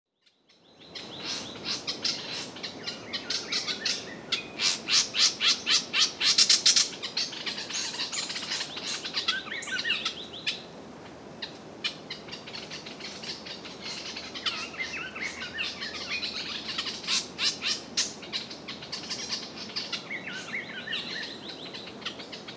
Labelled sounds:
Red-throated Ant Tanager (Habia fuscicauda)
- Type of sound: alarm call, song
- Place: Cartagena Botanical Gardens, Turbaco, Bolívar, Colombia
- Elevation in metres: 120
- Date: 2018-01-30 07:00